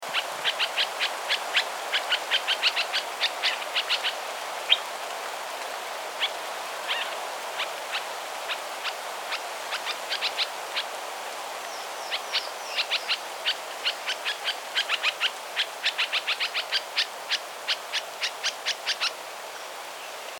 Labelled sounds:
Dark-capped Bulbul (Pycnonotus tricolor)
- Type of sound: alarm call, song
- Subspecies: layardi
- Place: PDs Patch, W of Arusha, Arusha Region, Tanzania
- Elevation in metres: 1400
- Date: 2017-11-07 12:36